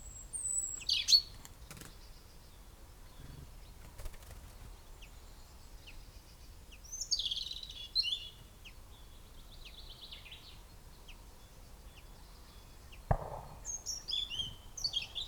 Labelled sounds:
European Robin (Erithacus rubecula)
- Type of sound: song